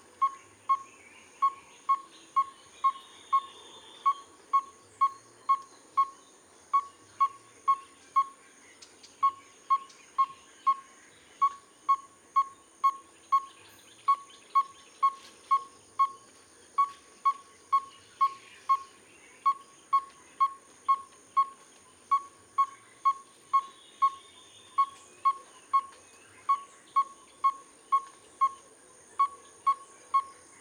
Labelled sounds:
Yellow-rumped Tinkerbird (Pogoniulus bilineatus)
- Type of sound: song